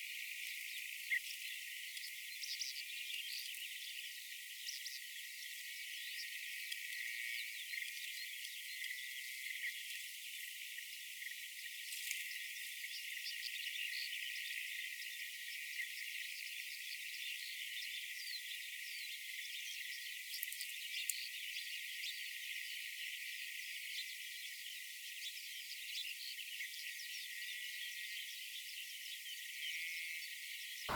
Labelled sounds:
Oriental Skylark (Alauda gulgula)
- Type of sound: song